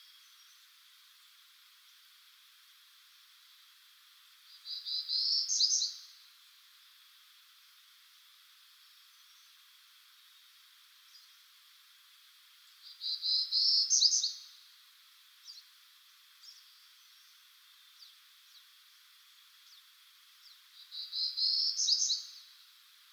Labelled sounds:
Townsend's Warbler (Setophaga townsendi)
- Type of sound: song